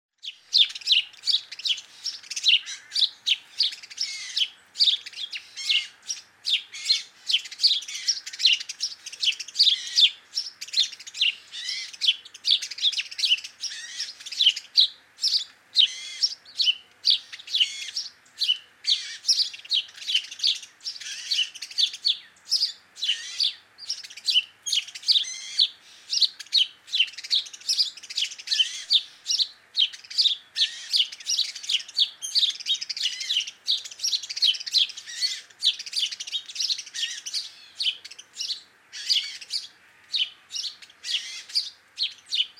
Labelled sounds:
House Sparrow (Passer domesticus)
- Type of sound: call, song
- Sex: male
- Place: Lori Wilson Park, Cocoa Beach, Brevard County, Florida, United States
- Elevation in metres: 0
- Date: 2014-04-24 08:22
- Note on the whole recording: male song, I think the background chatter is male also (not sure) active near bird feeder